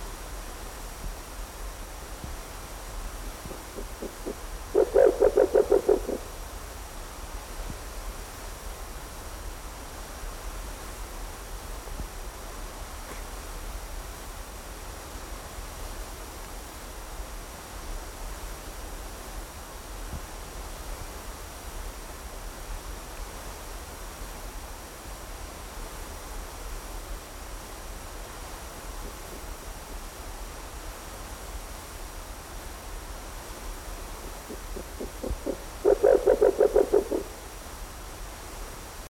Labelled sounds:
Rusty-barred Owl (Strix hylophila)